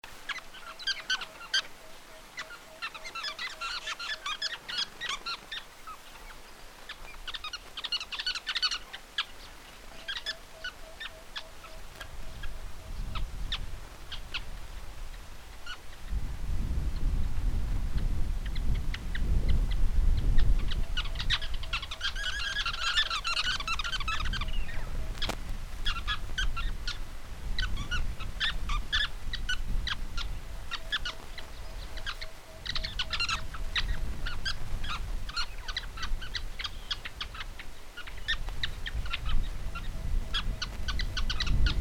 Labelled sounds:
Sociable Weaver (Philetairus socius)
- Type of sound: call
- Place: Auob River Valley, Kgalagadi Transfrontier Park, Northern Cape Province, South Africa
- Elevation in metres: 950
- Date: 2017-10-16 13:30
- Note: Birds were recorded at a distance of 4 meters, at huge nest in Camelthorn tree (Vachellia erioloba)